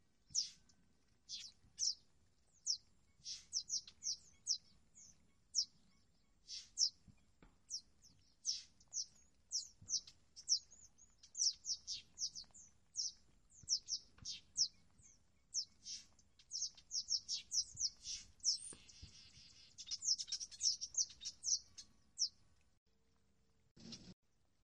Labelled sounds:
Black-headed Weaver (Ploceus melanocephalus)